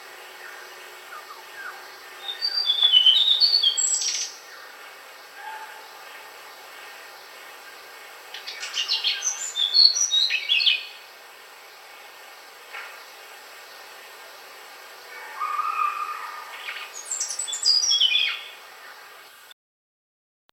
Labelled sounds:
Pale-chinned Blue Flycatcher (Cyornis poliogenys)
- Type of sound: song